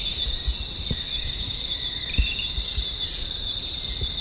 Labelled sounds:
Drab-breasted Bamboo Tyrant (Hemitriccus diops)
- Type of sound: song
- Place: PP Urugua-i, Misiones, Argentina
- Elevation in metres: 320
- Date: 2018-12-02 06:30